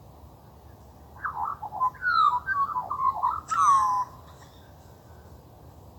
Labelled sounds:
Australian Magpie (Gymnorhina tibicen)
- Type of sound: call
- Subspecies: tibicen
- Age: adult
- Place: Aspley, Brisbane City, Queensland, Australia
- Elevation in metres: 30
- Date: 2020-05-01 07:22
- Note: warble